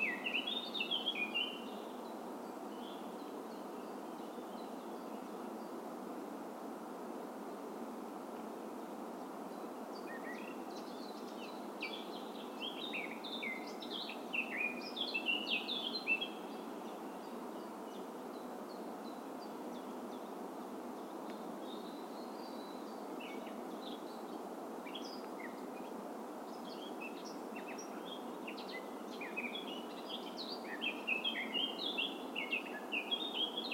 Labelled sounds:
Eurasian Blackcap (Sylvia atricapilla)
- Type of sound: song